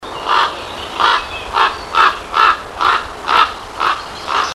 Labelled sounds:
Northern Raven (Corvus corax)
- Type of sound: flight call
- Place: Gorod Goryachiy Klyuch, Krasnodarskiy kray, Russian Federation
- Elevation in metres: 90
- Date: 2009-06-04 11:00